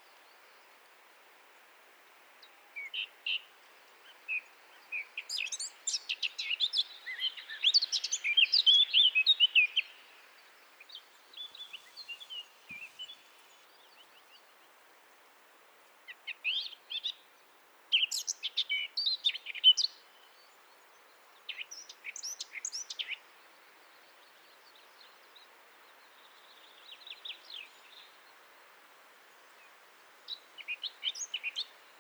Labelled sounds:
Eurasian Blackcap (Sylvia atricapilla)
- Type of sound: song